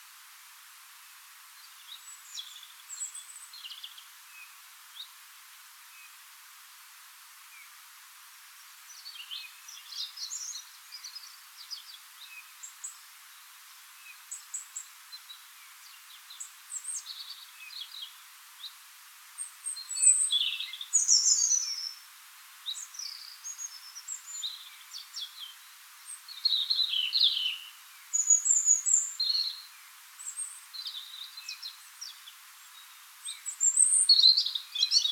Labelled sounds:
European Robin (Erithacus rubecula)